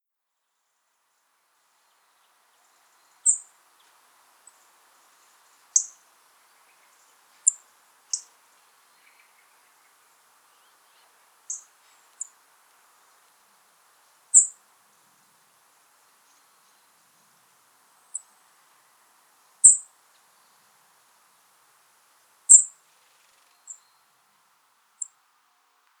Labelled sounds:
Song Thrush (Turdus philomelos)
- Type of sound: flight call, nocturnal flight call
- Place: Arnhem, Arnhem, Gelderland, Netherlands
- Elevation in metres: 10
- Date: 2019-10-03 01:00